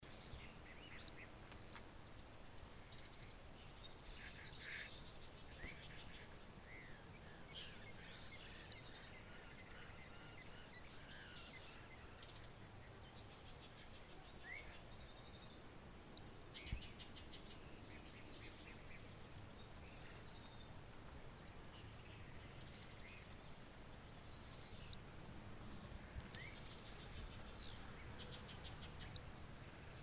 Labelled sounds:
Vermilion Flycatcher (Pyrocephalus obscurus)
- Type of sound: call
- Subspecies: flammeus
- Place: San Bernardino National Wildlife Refuge, Cochise County, Arizona, United States
- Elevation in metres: 1100
- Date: 2011-08-03 09:19
- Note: adult male